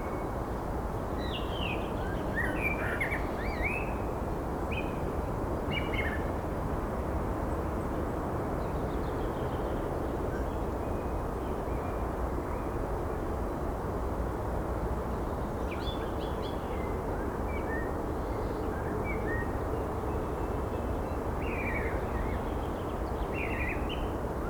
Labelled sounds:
Song Thrush (Turdus philomelos)
- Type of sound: song